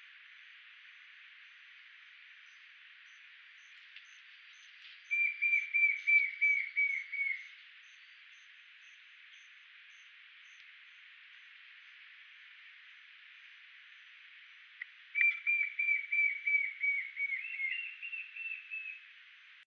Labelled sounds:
White-shouldered Fire-eye (Pyriglena leucoptera)
- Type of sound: song